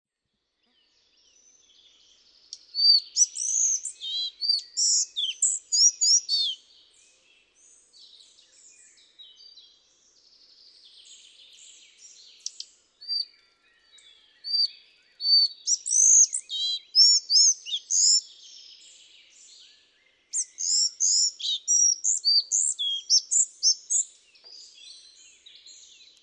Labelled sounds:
Collared Flycatcher (Ficedula albicollis)
- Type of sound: song
- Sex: male
- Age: adult
- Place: Gmina Białowieża (near Białowieża), hajnowski, podlaskie, Poland
- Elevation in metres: 150
- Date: 2018-05-10 06:00